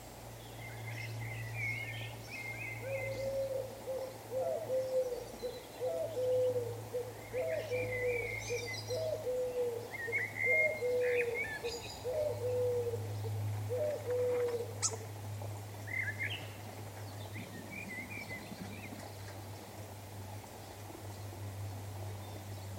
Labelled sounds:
Common Starling (Sturnus vulgaris)